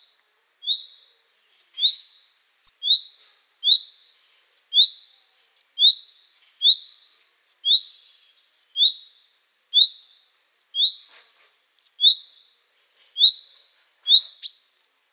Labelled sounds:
Common Chaffinch (Fringilla coelebs)
- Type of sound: "ti-huit", call
- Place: Ville-d'Avray, Hauts-de-Seine, Île-de-France, France
- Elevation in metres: 130
- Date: 2020-05-02 11:00